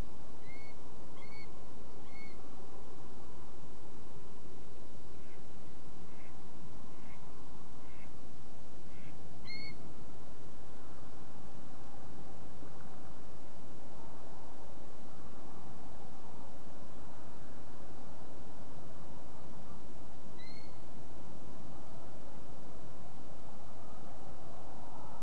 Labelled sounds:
Little Grebe (Tachybaptus ruficollis)
- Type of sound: call